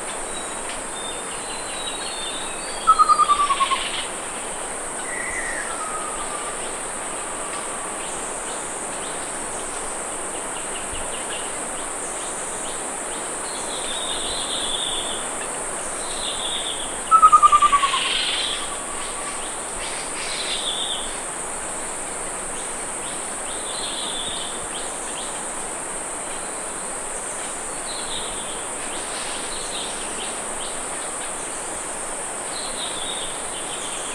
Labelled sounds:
Crescent-chested Babbler (Cyanoderma melanothorax)
- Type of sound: song